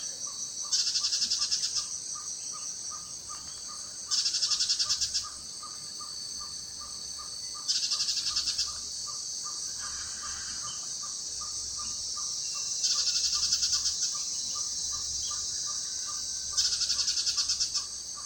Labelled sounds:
Tawny-faced Gnatwren (Microbates cinereiventris)
- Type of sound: call
- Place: Pipeline Road, Soberania National Park, Panama
- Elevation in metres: 70
- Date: 2020-06-02 08:51